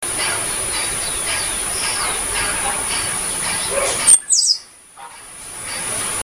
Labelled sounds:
Shiny Cowbird (Molothrus bonariensis)
- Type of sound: call
- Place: Santiago, Ñuñoa, Chile
- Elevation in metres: 600
- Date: 2007-08-18 09:10